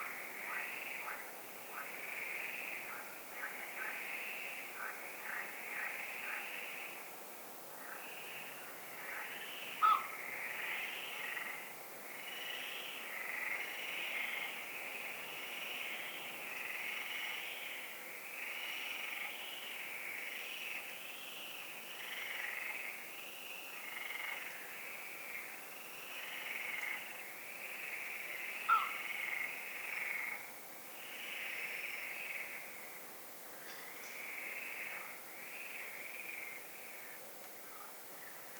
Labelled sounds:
Eurasian Bittern (Botaurus stellaris)